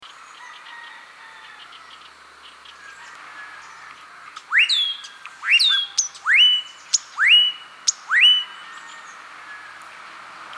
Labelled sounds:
Melodious Blackbird (Dives dives)
- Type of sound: call, song
- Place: Vara Blanca Tiquicia Lodge, Heredia Province, Costa Rica
- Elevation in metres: 1800
- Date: 2016-11-30 06:25
- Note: song male, calls female